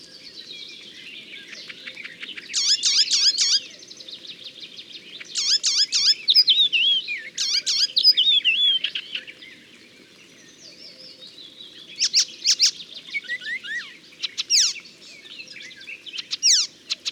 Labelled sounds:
Icterine Warbler (Hippolais icterina)
- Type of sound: song
- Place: Penderi, Valles pagasts, Latvia
- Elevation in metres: 40
- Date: 2006-06-10 05:23